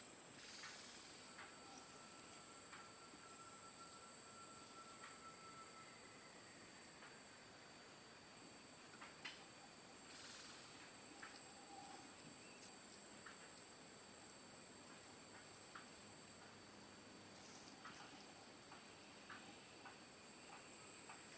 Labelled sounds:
Black-bellied Gnateater (Conopophaga melanogaster)
- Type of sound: call
- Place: Trilha da castanheira - FLONA de Carajás, Brazil
- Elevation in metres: 700
- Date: 2023-09-08 15:49